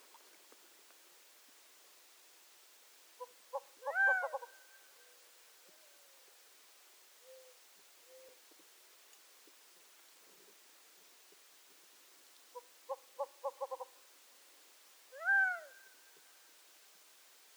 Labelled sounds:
Gambel's Quail (Callipepla gambelii)
- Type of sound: call